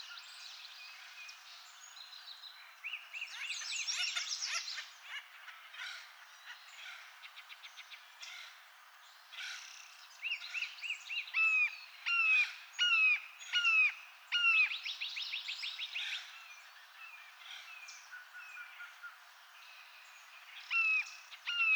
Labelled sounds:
Red-shouldered Hawk (Buteo lineatus)
- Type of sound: call